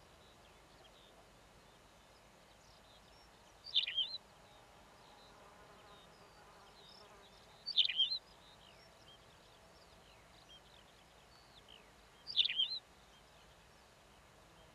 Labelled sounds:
Tawny Pipit (Anthus campestris)
- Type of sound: song